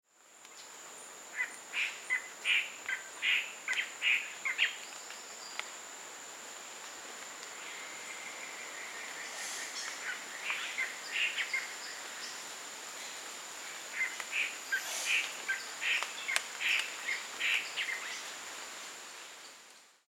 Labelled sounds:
Grey Antbird (Cercomacra cinerascens)
- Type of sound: song
- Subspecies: immaculata
- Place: Awala-Yalimapo, Coswine, French Guiana
- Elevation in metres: 9
- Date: 2010-01-15